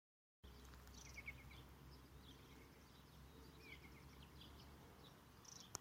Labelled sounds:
European Green Woodpecker (Picus viridis)
- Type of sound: call
- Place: Bibbiena Coop Direz. Rotatoria (near Bibbiena), Provincia di Arezzo, Toscana, Italy
- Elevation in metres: 340
- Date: 2020-06-25 16:00